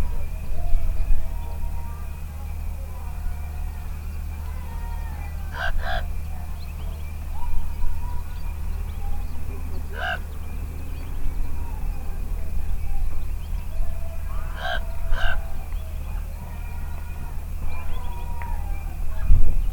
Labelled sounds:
White-necked Raven (Corvus albicollis)
- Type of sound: call